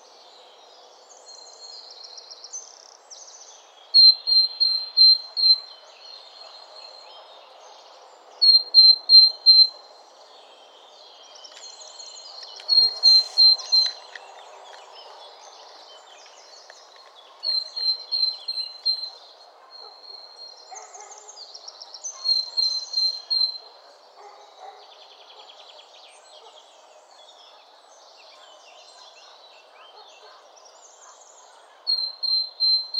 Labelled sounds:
Great Tit (Parus major)